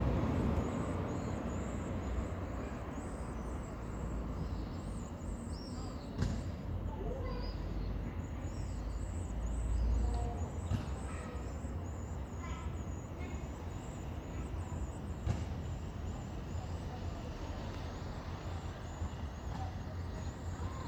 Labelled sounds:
Pallid Swift (Apus pallidus)
- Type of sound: begging call, call
- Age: juvenile
- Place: San Giovanni in Fiore, Provincia di Cosenza, Calabria, Italy
- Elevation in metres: 950
- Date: 2020-08-30 19:20